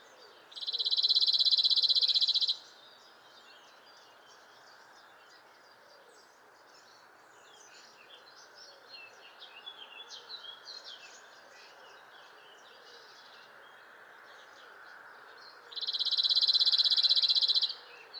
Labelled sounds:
Cirl Bunting (Emberiza cirlus)